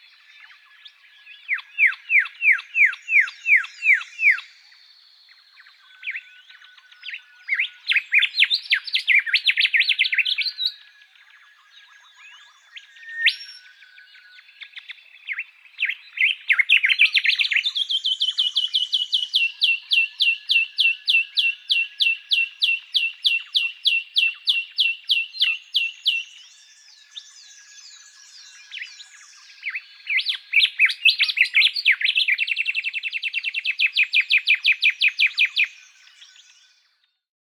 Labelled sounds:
Rufous Whistler (Pachycephala rufiventris)
- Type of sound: song